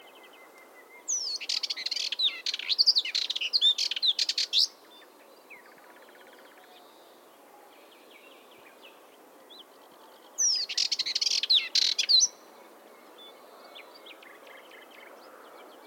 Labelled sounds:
Sardinian Warbler (Curruca melanocephala)
- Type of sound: call, song
- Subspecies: melanocephala
- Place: Son Real, Mallorca, Spain
- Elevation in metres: 0
- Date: 2018-04-13 08:00